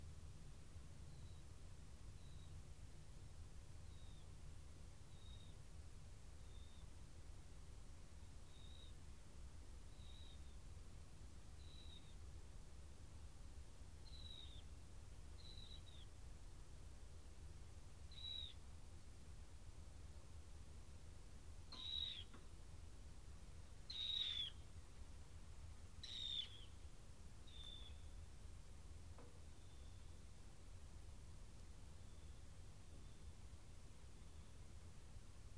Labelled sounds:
Dunlin (Calidris alpina)
- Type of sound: nocturnal flight call
- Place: Kerlouan, France
- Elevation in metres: 10
- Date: 2023-04-27 01:00